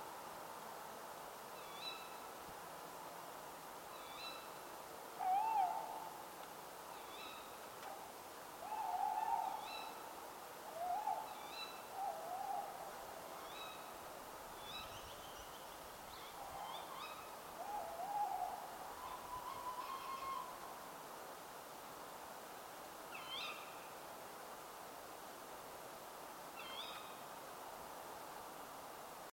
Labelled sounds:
Tawny Owl (Strix aluco)
- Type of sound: call